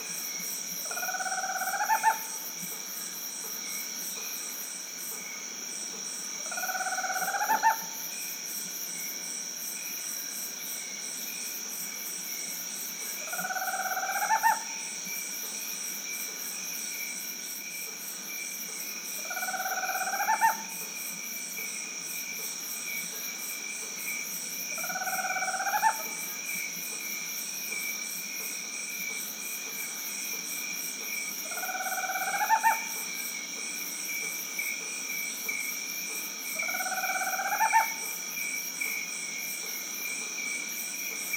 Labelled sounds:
Tropical Screech Owl (Megascops choliba)
- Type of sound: song